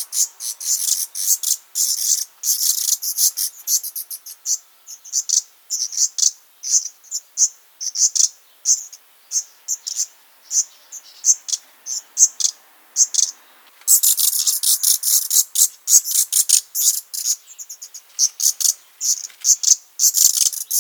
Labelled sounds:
Black Redstart (Phoenicurus ochruros)